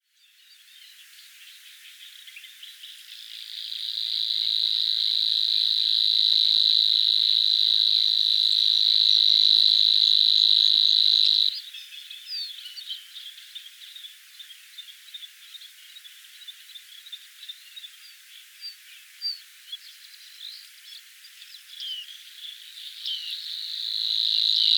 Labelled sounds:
Savi's Warbler (Locustella luscinioides)
- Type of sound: song
- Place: Egyek, Balmazújvárosi, Hajdu-Bihar, Hungary
- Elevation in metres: 90
- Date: 2013-05-08 17:38